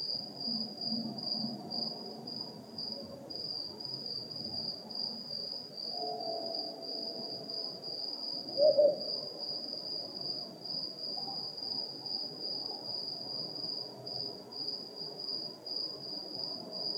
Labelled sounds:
Himalayan Owl (Strix nivicolum)